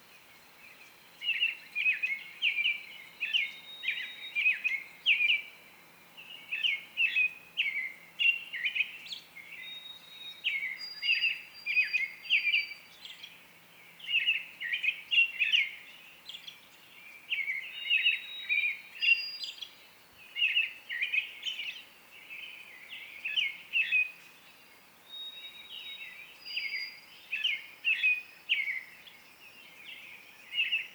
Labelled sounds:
American Robin (Turdus migratorius)
- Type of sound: song